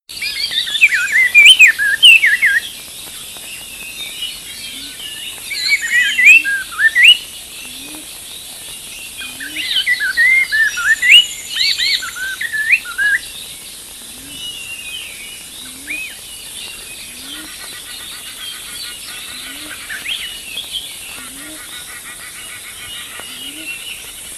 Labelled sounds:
African Hill Babbler (Sylvia abyssinica)
- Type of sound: song
- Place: Chervemba-area_unspecified_meters, Ndundulu Forest, Udzungwa Mts, Tanzania
- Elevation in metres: 2130
- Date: 1991-12-01 05:58
- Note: Two birds answering each other. See also recording XC26894 for another version of this